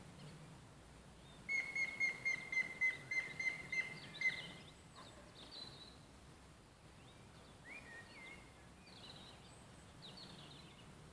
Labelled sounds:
Grey-headed Woodpecker (Picus canus)
- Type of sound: song
- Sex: male
- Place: Starnberg, Oberbayern, Bayern, Germany
- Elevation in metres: 600
- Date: 2018-03-26 17:00
- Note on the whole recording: Same individual as XC407641, XC407642 and XC407643